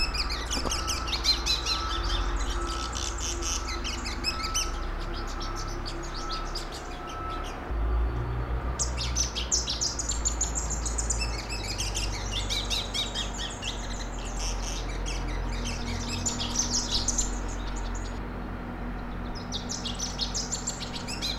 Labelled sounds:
Bright-rumped Yellow Finch (Sicalis uropigyalis)
- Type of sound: song